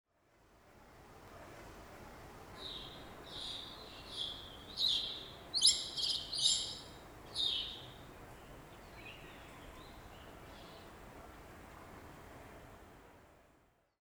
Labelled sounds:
Red-billed Starling (Spodiopsar sericeus)
- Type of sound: flight call, song
- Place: Tianlin Community, Shanghai, China
- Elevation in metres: 10
- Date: 2022-06-04 12:24